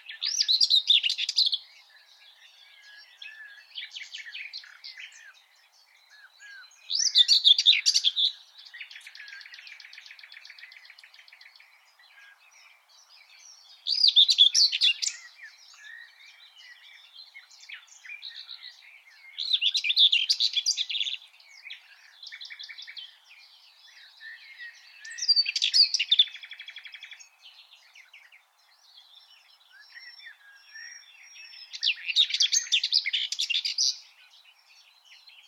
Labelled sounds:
Common Whitethroat (Curruca communis)
- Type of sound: song